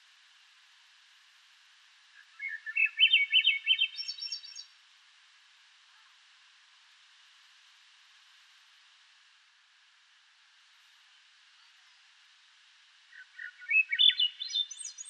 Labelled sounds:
Swainson's Thrush (Catharus ustulatus)
- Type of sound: song